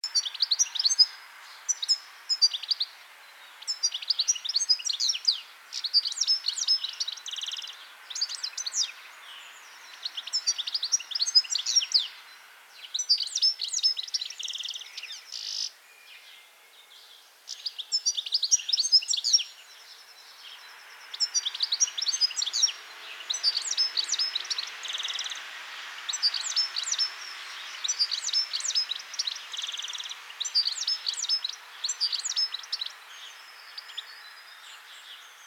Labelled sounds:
European Goldfinch (Carduelis carduelis)
- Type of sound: song
- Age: adult
- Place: D, NW, LEV, Opladen. Imbacher Weg, Garten und Gartenbrachen, Germany
- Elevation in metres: 80
- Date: 2021-04-13 10:54